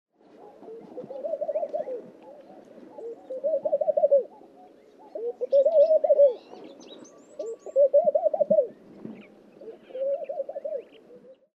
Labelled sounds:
Laughing Dove (Spilopelia senegalensis)
- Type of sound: song
- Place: Jemma Valley, Ethiopia
- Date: 2015-12-02 10:00